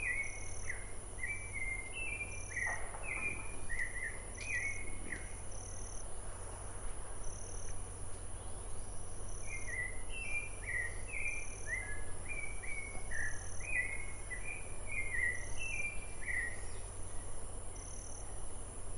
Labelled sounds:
Cocoa Thrush (Turdus fumigatus)
- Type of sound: song